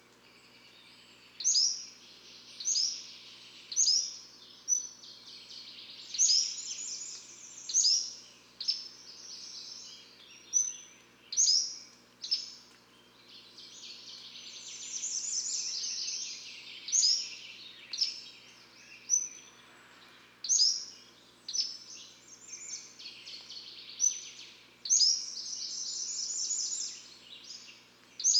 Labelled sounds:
Pacific-slope Flycatcher (Empidonax difficilis)
- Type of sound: song
- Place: John Prince Research Forest, Canada
- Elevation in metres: 750
- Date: 2022-06-09 05:30